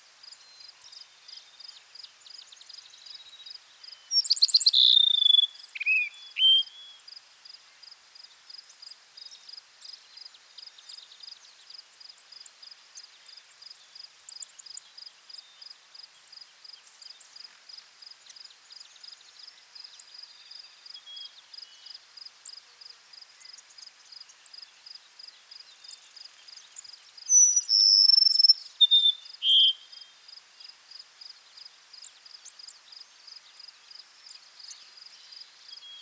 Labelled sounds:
Cassin's Sparrow (Peucaea cassinii)
- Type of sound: song